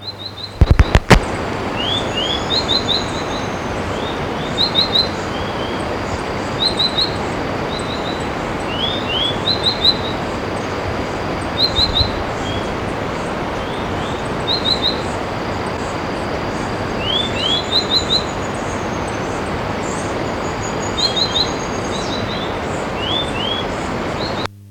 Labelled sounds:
Orange-bellied Euphonia (Euphonia xanthogaster)
- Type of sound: call
- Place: San Pedro (i.e. Cock of the Rock Lodge), Manu Road (1500-1700), Peru
- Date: 2001-10-16